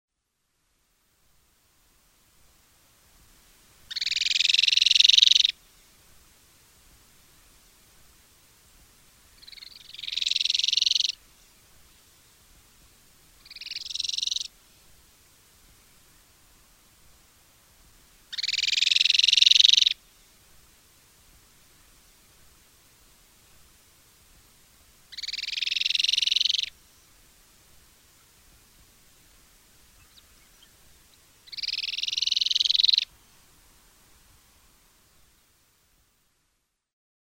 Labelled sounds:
Cordilleran Canastero (Asthenes modesta)
- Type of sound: song
- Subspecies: australis
- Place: Estancia 25 de Mayo (La Seccion), El Calafate, Santa Cruz, Argentina
- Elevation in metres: 25